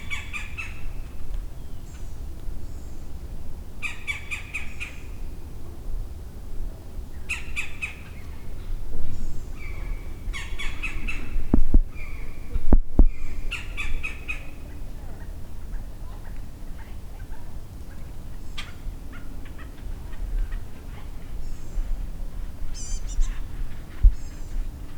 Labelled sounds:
Red-bellied Woodpecker (Melanerpes carolinus)